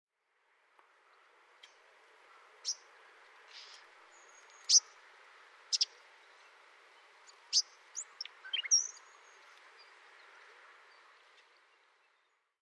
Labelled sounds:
Inland Thornbill (Acanthiza apicalis)
- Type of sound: call
- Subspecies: whitlocki
- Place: The Loop, Kalbarri National Park, Kalbarri, Australia
- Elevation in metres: 200
- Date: 2012-05-11 10:10